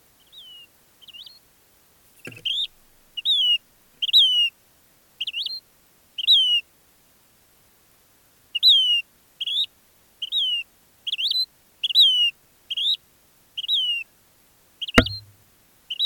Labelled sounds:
Say's Phoebe (Sayornis saya)
- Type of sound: song
- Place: Sierra Nevada (near Cantil), Kern County, California, United States
- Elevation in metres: 950
- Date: 2021-05-13 07:30
- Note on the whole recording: Bird flys and perches within inches of the microphone, you can hear the rattle of the bird's feet on the post during the recording